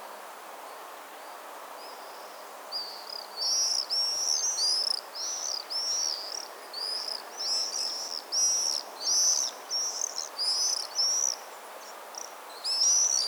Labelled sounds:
Common Swift (Apus apus)
- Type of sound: call